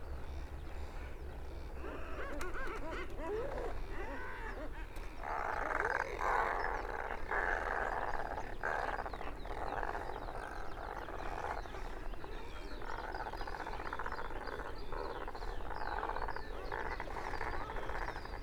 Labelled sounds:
Razorbill (Alca torda)
- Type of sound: call
- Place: Bempton, East Riding of Yorkshire, England, United Kingdom
- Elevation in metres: 70
- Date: 2016-04-10 06:50